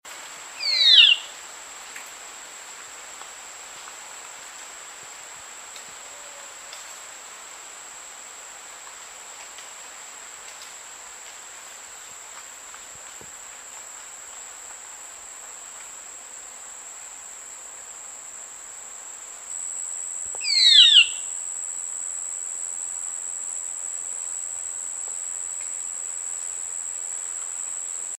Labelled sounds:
Crimson-hooded Manakin (Pipra aureola)
- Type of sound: call
- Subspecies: aureola
- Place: Caño Colorado, Monagas, Venezuela
- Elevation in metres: 20
- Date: 2009-03-27